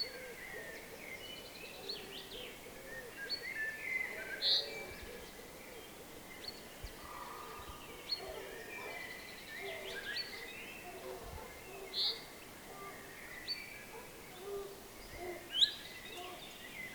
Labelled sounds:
Common Chaffinch (Fringilla coelebs)
- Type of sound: call